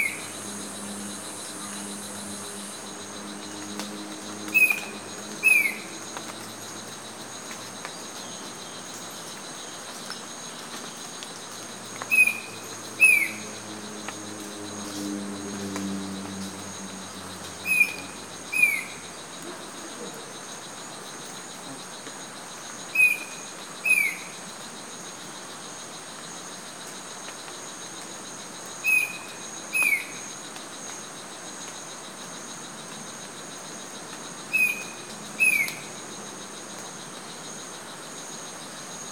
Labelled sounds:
Chestnut-backed Antbird (Poliocrania exsul)
- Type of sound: song